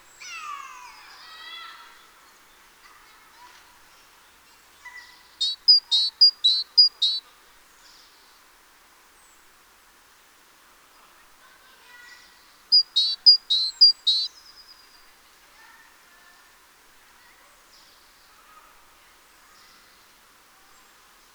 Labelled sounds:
Great Tit (Parus major)
- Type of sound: song